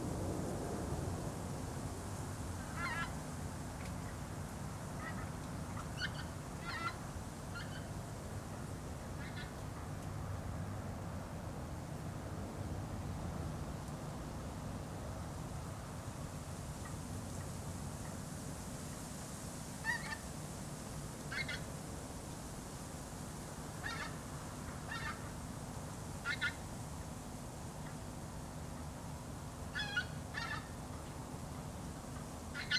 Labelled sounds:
Pink-footed Goose (Anser brachyrhynchus)
- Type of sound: nocturnal flight call
- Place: Jarrow, County Durham, Great Britain, United Kingdom
- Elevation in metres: 30
- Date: 2022-10-10 22:52